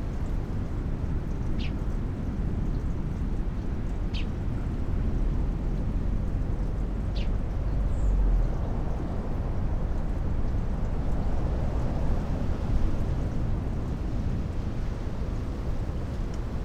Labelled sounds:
Eurasian Tree Sparrow (Passer montanus)